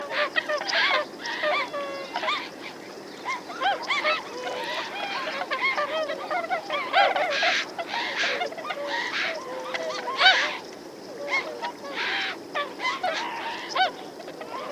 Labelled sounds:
Tundra Swan (Cygnus columbianus)
- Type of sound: call
- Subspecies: bewickii
- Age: juvenile
- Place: Huizen, Huizen, North Holland, Netherlands
- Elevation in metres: 0
- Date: 2012-12-08 14:00
- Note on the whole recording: Several families packed together in small stretch of open water in frozen lake. Constant screeching sounds (reminiscent of Black-headed Gull) are the juveniles. Lots of interaction between the families